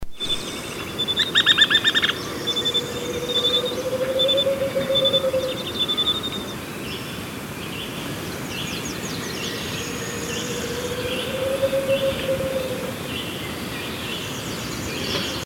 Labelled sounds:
Scaled Antpitta (Grallaria guatimalensis)
- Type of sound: song
- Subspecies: regulus
- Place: Zamora-Chinchipe: 3 km E Paquisha, Ecuador
- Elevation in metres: 980
- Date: 1990-09-24 06:00